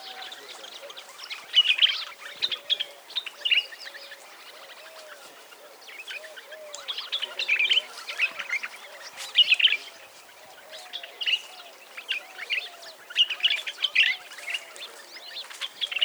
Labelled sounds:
White-eared Bulbul (Pycnonotus leucotis)
- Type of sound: song